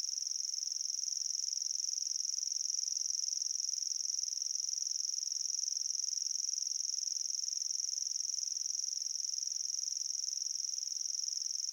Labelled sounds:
Common Grasshopper Warbler (Locustella naevia)
- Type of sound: song